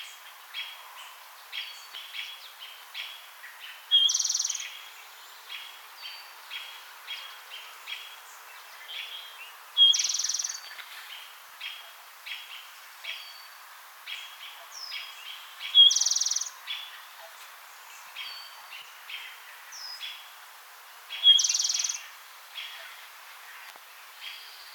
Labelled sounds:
Spotted Towhee (Pipilo maculatus)
- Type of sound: song